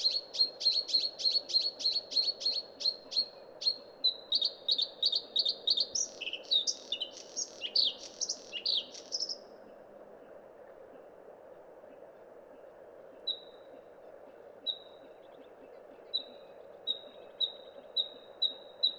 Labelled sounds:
Bluethroat (Luscinia svecica)
- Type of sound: song